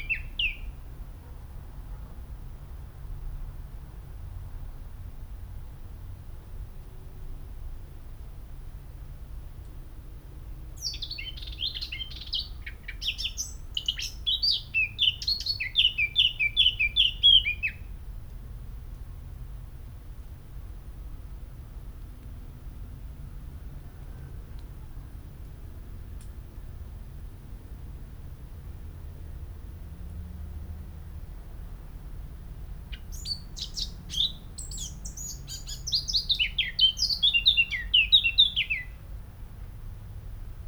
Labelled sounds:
Eurasian Blackcap (Sylvia atricapilla)
- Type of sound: song